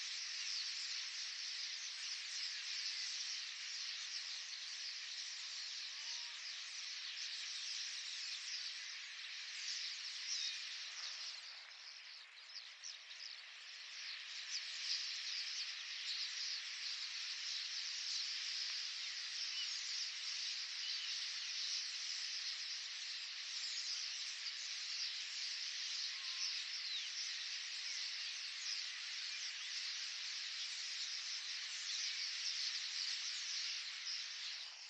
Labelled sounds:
Common Starling (Sturnus vulgaris)